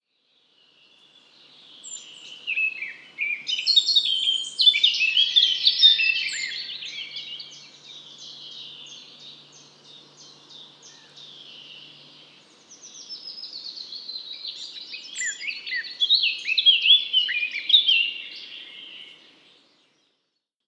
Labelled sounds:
Eurasian Blackcap (Sylvia atricapilla)
- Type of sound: song
- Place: Stora Tuvan, Umeå, Västerbottens län, Sweden
- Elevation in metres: 0
- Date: 2021-06-17 06:00